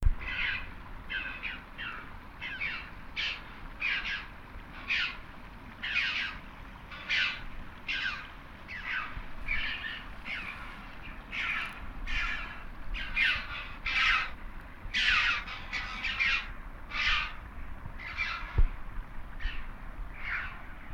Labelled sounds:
Red-billed Chough (Pyrrhocorax pyrrhocorax)
- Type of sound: flight call
- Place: Al Haouz, Marrakech-Safi, Morocco
- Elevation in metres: 2600
- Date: 2019-03-28 14:00